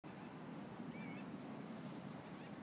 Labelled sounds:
Gull-billed Tern (Gelochelidon nilotica)
- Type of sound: call
- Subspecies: nilotica
- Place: Foce del fiume Entella, Chiavari-Lavagna (GE), Italy
- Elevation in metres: 0
- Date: 2016-05-20 20:00
- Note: Soaring over the Entella-mouth at sunset undecided whether to settle or not